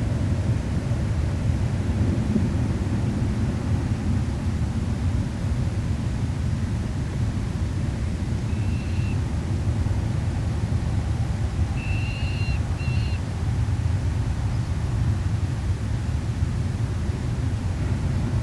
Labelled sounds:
Peregrine Falcon (Falco peregrinus)
- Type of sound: flight call